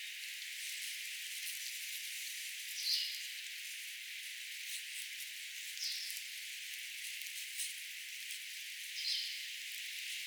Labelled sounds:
White Wagtail (Motacilla alba)
- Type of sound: call